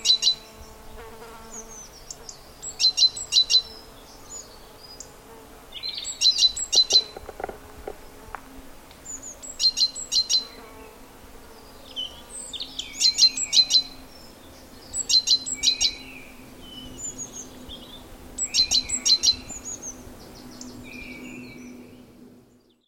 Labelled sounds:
Great Tit (Parus major)
- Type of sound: song